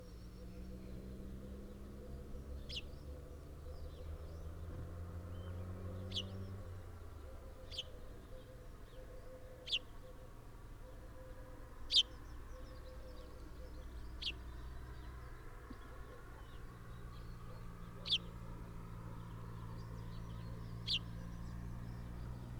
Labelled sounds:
Eurasian Tree Sparrow (Passer montanus)
- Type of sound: call
- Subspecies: montanus
- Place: Ryedale District, (near Helperthorpe) North Yorkshire, England, United Kingdom
- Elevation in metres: 80
- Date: 2021-01-31 09:53